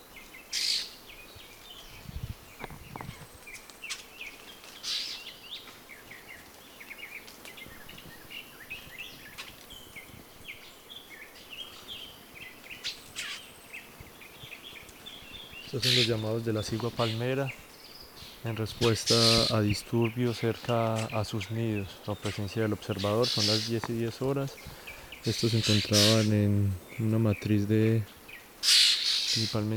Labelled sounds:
Palmchat (Dulus dominicus)
- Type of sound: alarm call